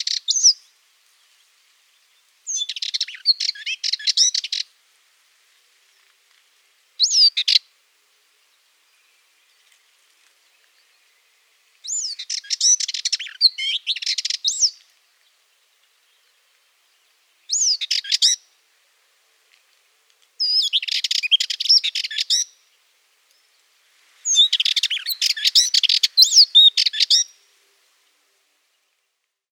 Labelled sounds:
Sardinian Warbler (Curruca melanocephala)
- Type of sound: song